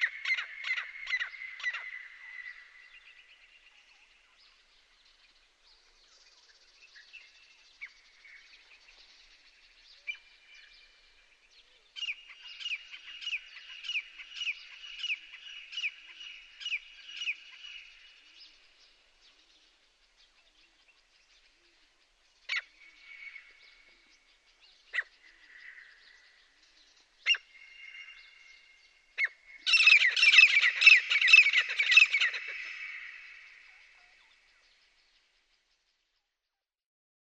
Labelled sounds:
Grey Francolin (Ortygornis pondicerianus)
- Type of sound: song